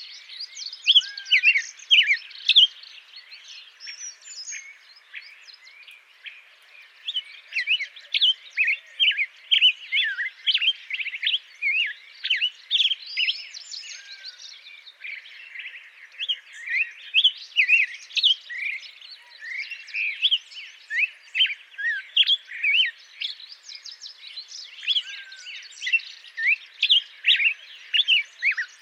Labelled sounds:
Black-headed Grosbeak (Pheucticus melanocephalus)
- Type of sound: song